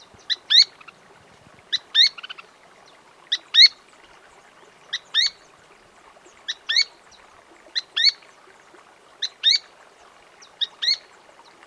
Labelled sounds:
Apurimac Spinetail (Synallaxis courseni)
- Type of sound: song